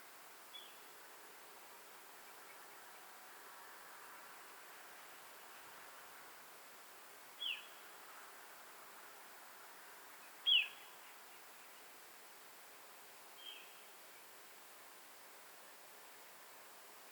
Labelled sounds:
Little Ringed Plover (Charadrius dubius)
- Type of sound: nocturnal flight call
- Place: Offenbach (near Egelsbach), Darmstadt, Hessen, Germany
- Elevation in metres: 120
- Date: 2021-05-14 03:30
- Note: Night recording in residential area, high pass filter